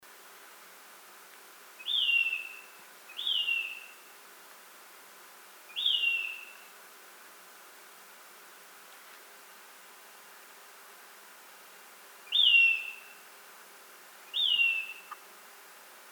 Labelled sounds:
Say's Phoebe (Sayornis saya)
- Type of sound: song
- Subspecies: saya
- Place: Madera Reserve, Green Valley, Pima County, Arizona, United States
- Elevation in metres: 900
- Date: 2018-04-15 17:45